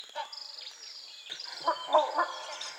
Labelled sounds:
Rhinoceros Hornbill (Buceros rhinoceros)
- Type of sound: call
- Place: Lower Kinabatangan River, Sabah, Borneo, Malaysia
- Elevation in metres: 10
- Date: 2022-09-14 08:30